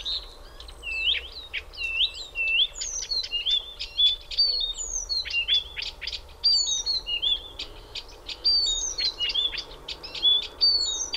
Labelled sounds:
Blyth's Reed Warbler (Acrocephalus dumetorum)